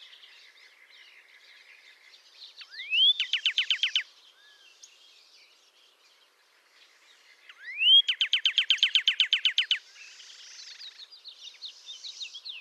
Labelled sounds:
Pyrrhuloxia (Cardinalis sinuatus)
- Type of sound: song